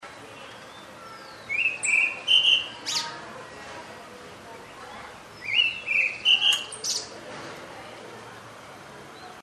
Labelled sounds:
Chiguanco Thrush (Turdus chiguanco)
- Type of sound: song
- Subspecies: conradi
- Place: Hoya de Loja - Área Urbana, Ecuador
- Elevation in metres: 2100
- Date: 2012-10-12 07:30
- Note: Recorded for several days in the same place (downtown), this bird is very well adapted to the city